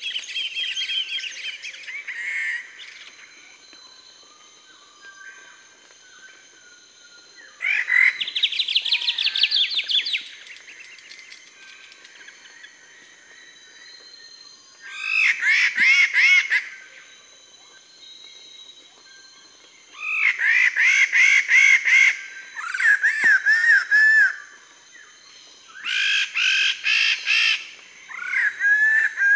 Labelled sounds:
Standardwing (Semioptera wallacii)
- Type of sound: song